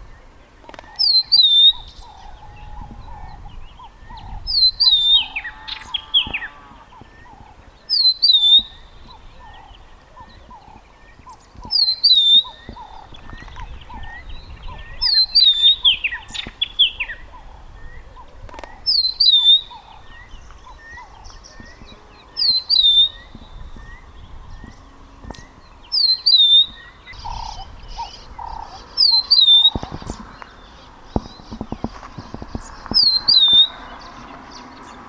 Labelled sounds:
Rufous-naped Lark (Mirafra africana)
- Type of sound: call